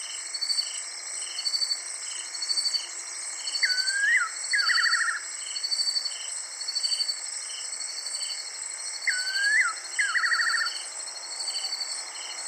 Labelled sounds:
Black-shouldered Nightjar (Caprimulgus nigriscapularis)
- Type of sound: song